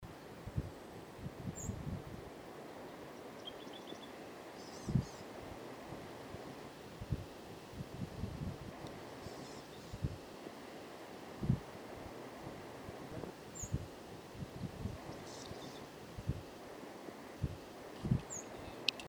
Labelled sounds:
Red-legged Honeycreeper (Cyanerpes cyaneus)
- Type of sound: begging call, call, song
- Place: Bajo La Paz, San Ramón, Provincia de Alajuela, Costa Rica
- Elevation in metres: 1200
- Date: 2020-02-29 09:00